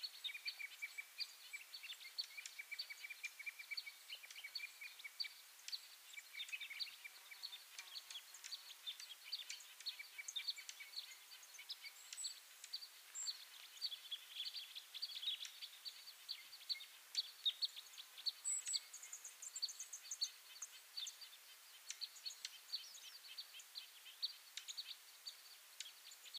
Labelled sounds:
Red Crossbill (Loxia curvirostra)